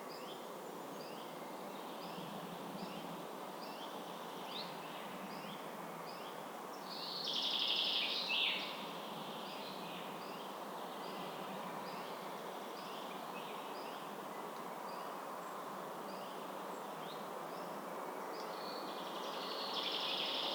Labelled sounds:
Common Chaffinch (Fringilla coelebs)